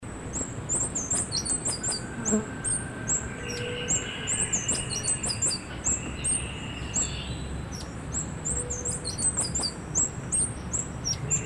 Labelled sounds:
Stripe-throated Hermit (Phaethornis striigularis)
- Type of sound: song
- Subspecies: subrufescens
- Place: Los Ríos: 'Río Palenque Science Center', Ecuador
- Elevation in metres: 300
- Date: 1998-01-07 7:55